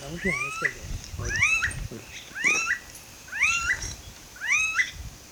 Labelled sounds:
Smooth-billed Ani (Crotophaga ani)
- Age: adult
- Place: San Miguel de Cozumel, Cozumel, Quintana Roo, Mexico
- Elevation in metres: 0
- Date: 2023-09-12 08:30